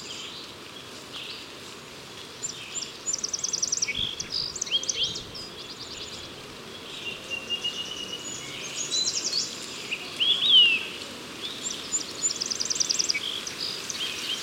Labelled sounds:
Olive-sided Flycatcher (Contopus cooperi)
- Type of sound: song